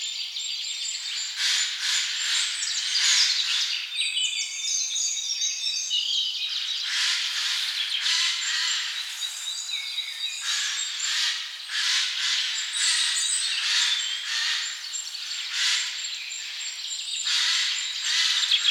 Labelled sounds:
Eurasian Jay (Garrulus glandarius)
- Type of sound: call